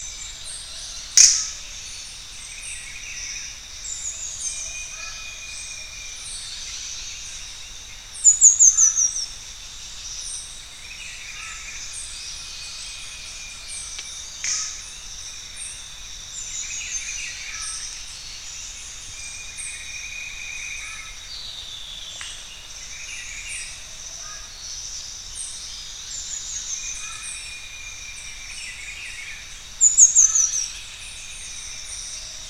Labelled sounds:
Pin-tailed Manakin (Ilicura militaris)
- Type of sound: song
- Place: Boa Nova humid area, Bahia, Brazil
- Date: 2004-02-06 06:45
- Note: ID certainty 100%. (Archiv. tape 308 side B track 29 seq. A)